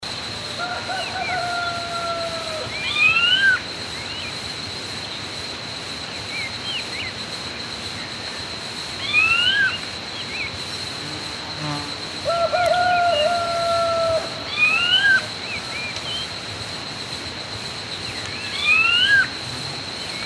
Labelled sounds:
Ecuadorian Thrush (Turdus maculirostris)
- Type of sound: call
- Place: Azuay: upper Yunguilla Valley, Ecuador
- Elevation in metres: 1650
- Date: 1998-11-19